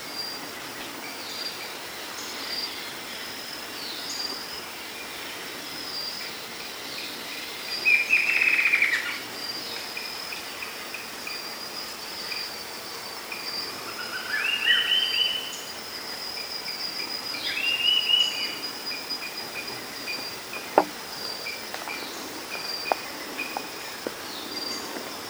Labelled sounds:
Rufous-margined Antwren (Herpsilochmus rufimarginatus)